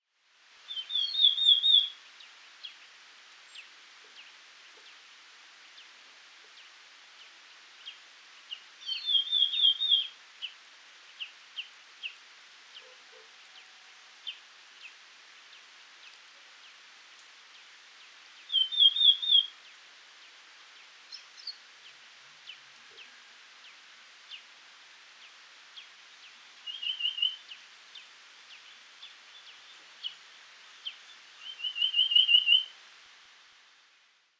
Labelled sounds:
Common Iora (Aegithina tiphia)
- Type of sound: song
- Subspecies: philipi
- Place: Nong Pen (field north), Vientiane Prefecture, Laos
- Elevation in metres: 170
- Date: 2023-03-26 08:15